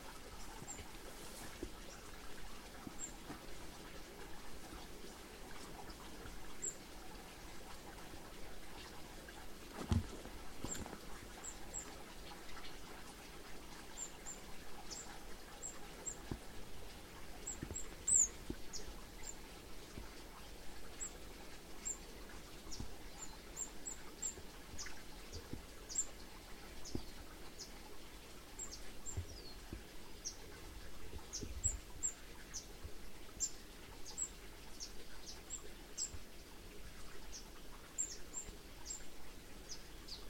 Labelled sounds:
Dusky Crimsonwing (Cryptospiza jacksoni)
- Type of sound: call
- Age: adult
- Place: Bufumbira (near Bwanjebe), Wilaya ya Kisoro, Mkoa wa Magharibi, Uganda
- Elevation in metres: 2800
- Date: 2005-11-20 12:00
- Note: No modification. Thin "tsip" calls, the fuller "tchip" calls belong to Prinia bairdii. No exact coordinates, on the way to the gorge on Mt. Sabinyo